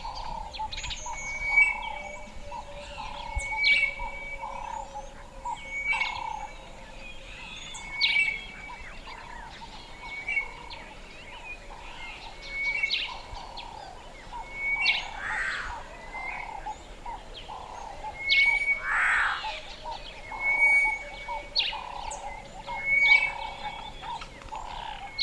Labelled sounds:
Tropical Boubou (Laniarius major)
- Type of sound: call